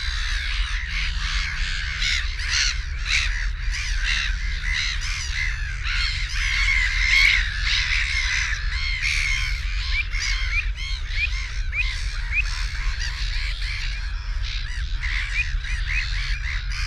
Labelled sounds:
Black-headed Gull (Chroicocephalus ridibundus)